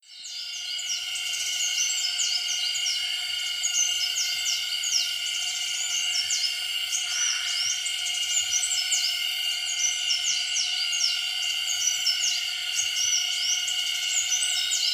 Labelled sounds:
Ruby-cheeked Sunbird (Chalcoparia singalensis)
- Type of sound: song
- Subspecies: singalensis
- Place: Gunung Arong Forest Reserve, Mersing (near Endau), Johor, Malaysia
- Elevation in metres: 10
- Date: 2018-05-06 08:30
- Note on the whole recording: A group of (lekking) displaying male Ruby-cheeked Sunbird in the canopy